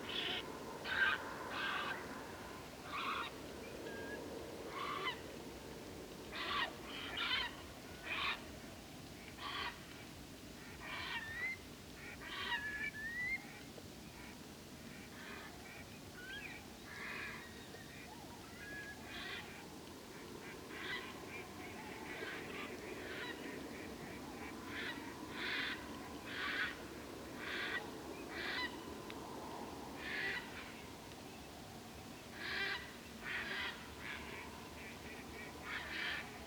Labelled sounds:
Grey Heron (Ardea cinerea)
- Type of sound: alarm call, flight call, nocturnal flight call, long alarm calls
- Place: Radonvilliers, Aube, Grand Est, France
- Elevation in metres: 140
- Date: 2022-01-01 00:00